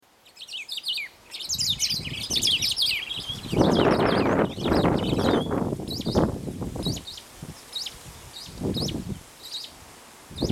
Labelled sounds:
Black-throated Saltator (Saltatricula atricollis)
- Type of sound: song
- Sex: male
- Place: Santa Bárbara Ecological Station, São Paulo, Brazil
- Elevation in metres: 650
- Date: 2014-02-19 08:46
- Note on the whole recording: ID certainty 100%. Natural vocalization. Vegetation type: open Cerrado